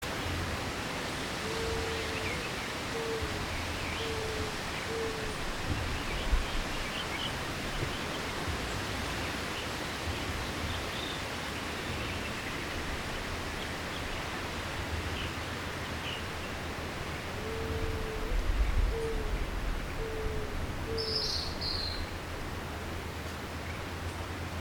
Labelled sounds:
Zenaida Dove (Zenaida aurita)
- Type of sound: song
- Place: Puerto Plata, Dominican Republic
- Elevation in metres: 60
- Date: 2015-01-24 15:30